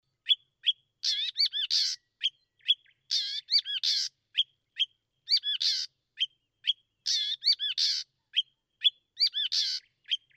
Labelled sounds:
Blyth's Reed Warbler (Acrocephalus dumetorum)
- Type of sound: song
- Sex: male
- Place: klarskov, Korsør, Denmark
- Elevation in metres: 10
- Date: 2015-06-09 03:00